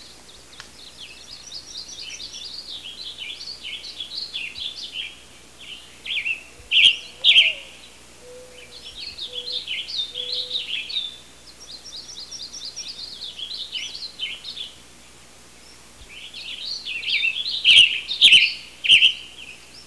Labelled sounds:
Western Tanager (Piranga ludoviciana)
- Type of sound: song